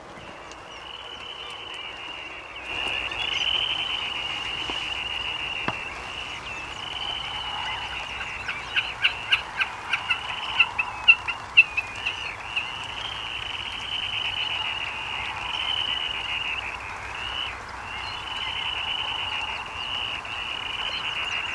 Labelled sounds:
Dunlin (Calidris alpina)
- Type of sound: song
- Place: TISNES, TROMSOE, Norway
- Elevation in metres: 5
- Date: 2014-05-22 18:30